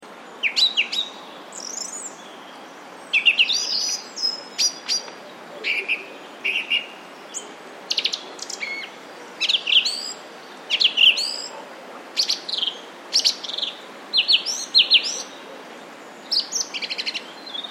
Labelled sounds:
Song Thrush (Turdus philomelos)
- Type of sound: song
- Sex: male
- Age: adult
- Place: Sisalde, Ames, A Coruña, Galicia, Spain
- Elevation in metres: 30
- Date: 2022-01-12 18:00
- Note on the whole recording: Long song at dusk with large repertoire of phrases